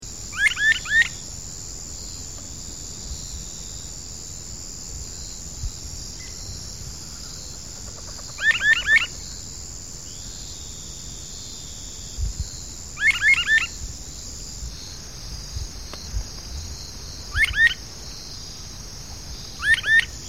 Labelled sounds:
Pied Plover (Hoploxypterus cayanus)
- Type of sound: call
- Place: Flor d'Oro, Noel Kempff Mercado NP, Santa Cruz, Bolivia
- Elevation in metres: 200
- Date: 1993-04-06 21:00
- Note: In the savanna. At night, two hours after sunset